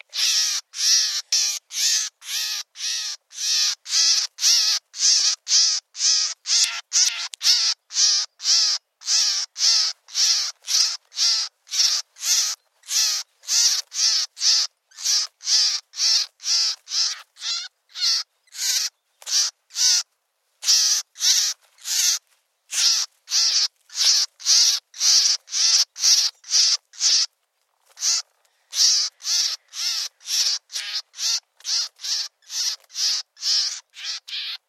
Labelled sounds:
Marsh Warbler (Acrocephalus palustris)
- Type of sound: alarm call
- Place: Bloemendaal, Bloemendaal, North Holland, Netherlands
- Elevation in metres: 0
- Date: 2013-07-25 09:00
- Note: Call from bird in hand